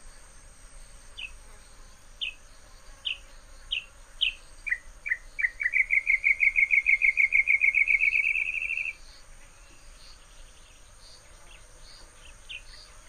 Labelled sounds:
White-winged Swamp Warbler (Bradypterus carpalis)
- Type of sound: song